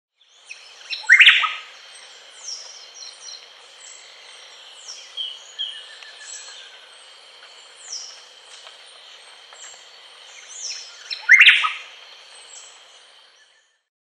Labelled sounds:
Whiskered Wren (Pheugopedius mystacalis)
- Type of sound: song, short song
- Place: Campamento La Trampa, Tachira, Venezuela
- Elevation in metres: 1000
- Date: 2000-08-02 07:00
- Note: ID certainty 100%. (Archiv. tape 114 side B track 39 seq. A)